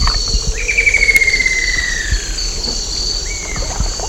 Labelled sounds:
Straight-billed Woodcreeper (Dendroplex picus)
- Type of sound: song
- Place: Ecuador Sacha Lodge, Rio Napo, Orellana, Ecuador
- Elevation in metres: 250
- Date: 1998-03-03